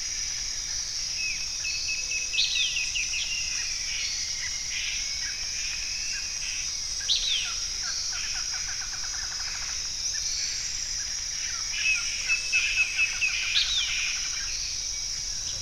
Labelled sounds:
Blackish Pewee (Contopus nigrescens)
- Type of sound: song